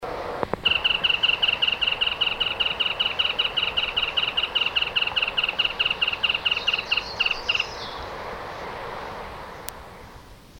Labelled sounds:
Chusquea Tapaculo (Scytalopus parkeri)
- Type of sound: song, pb
- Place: Ecuador Azuay: upper Gualaceo-Limón road, Ecuador
- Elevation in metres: 3100
- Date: 1984-06-08